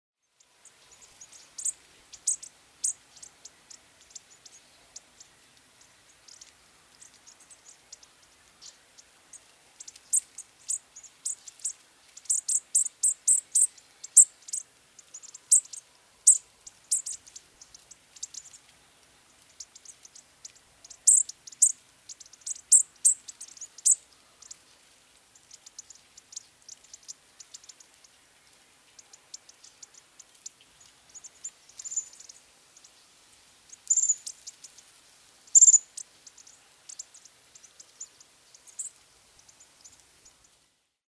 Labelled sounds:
American Bushtit (Psaltriparus minimus)
- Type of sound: call
- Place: Monument Rd and nearby trails, Tijuana River Valley, San Diego, California, United States
- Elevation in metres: 10
- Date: 2020-08-24 09:21
- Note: from a flock of about ten birds